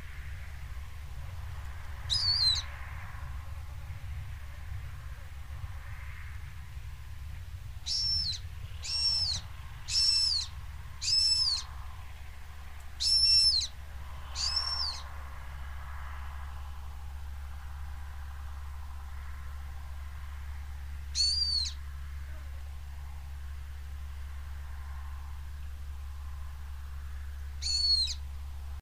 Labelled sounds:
Montagu's Harrier (Circus pygargus)
- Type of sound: call